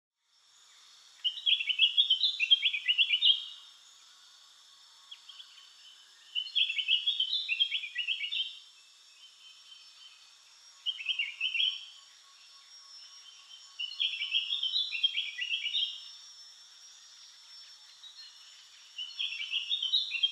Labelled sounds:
Spectacled Bulbul (Ixodia erythropthalmos)